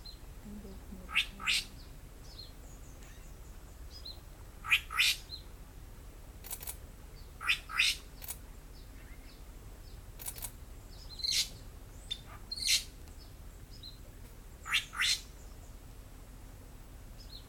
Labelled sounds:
Greater Racket-tailed Drongo (Dicrurus paradiseus)
- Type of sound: call